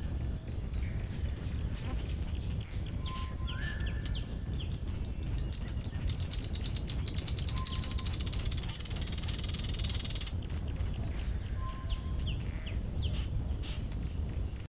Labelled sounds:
Blue Malkoha (Ceuthmochares aereus)
- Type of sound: song